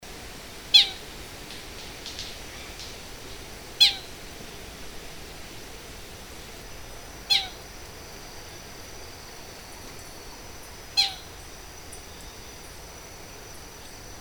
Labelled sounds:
Kinglet Manakin (Machaeropterus regulus)
- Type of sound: call
- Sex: male
- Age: adult
- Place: Camacan, Bahia, Brazil
- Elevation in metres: 240
- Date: 2020-08-04 08:30